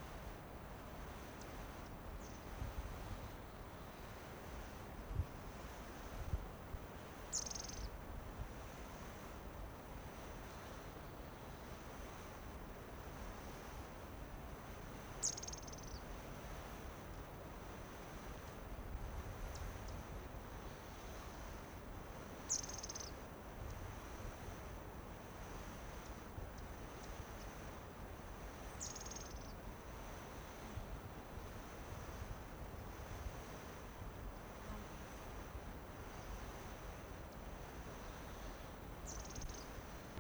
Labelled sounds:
Cinnamon Flycatcher (Pyrrhomyias cinnamomeus)